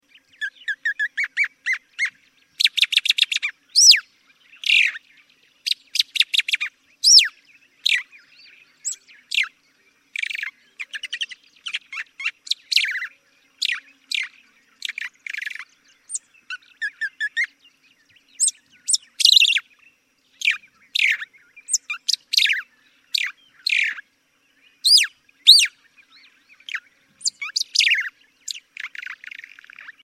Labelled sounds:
White-browed Sparrow-Weaver (Plocepasser mahali)
- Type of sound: song
- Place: Spitzkoppe, Namibia
- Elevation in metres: 600
- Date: 2006-03-01 09:00